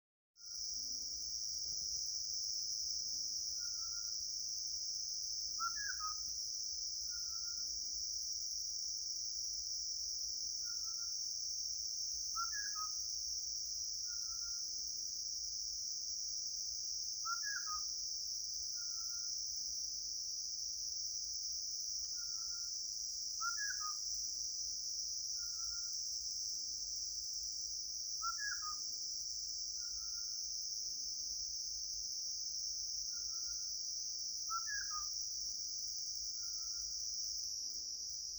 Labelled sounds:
Streak-breasted Scimitar Babbler (Pomatorhinus ruficollis)
- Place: Hong Kong, Sai Kung District, New Territories, China
- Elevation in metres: 120
- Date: 2020-08-17 12:00